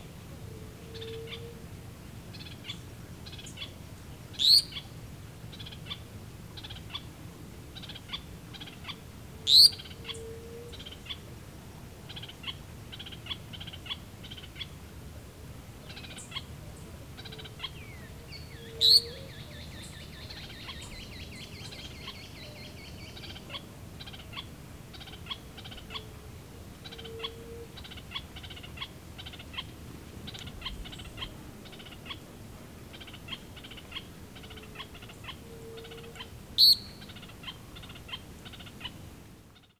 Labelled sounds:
Yellow-olive Flatbill (Tolmomyias sulphurescens)
- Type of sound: song